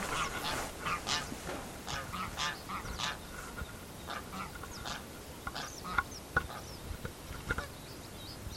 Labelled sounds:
Greylag Goose (Anser anser)
- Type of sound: call
- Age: adult
- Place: Kampinos National Park (near Brzozówka), nowodworski, mazowieckie, Poland
- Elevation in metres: 70
- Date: 2021-04-04 09:00
- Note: three goose